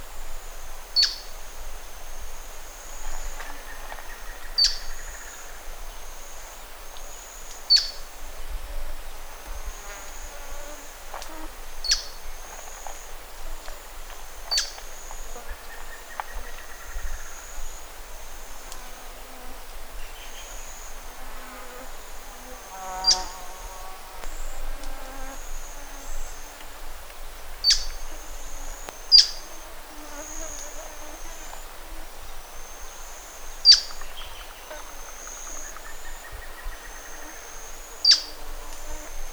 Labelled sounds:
Black-bellied Antwren (Formicivora melanogaster)
- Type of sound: chamado